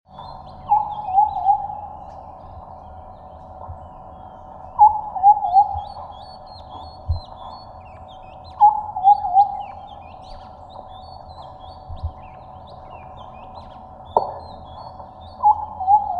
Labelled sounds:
Indian Scimitar Babbler (Pomatorhinus horsfieldii)
- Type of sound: song
- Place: Kulgi, North Karnataka, India
- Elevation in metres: 600
- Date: 2007-02-06 07:14